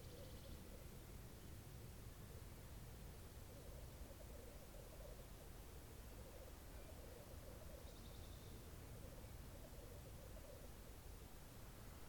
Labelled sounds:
Black Grouse (Lyrurus tetrix)
- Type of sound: song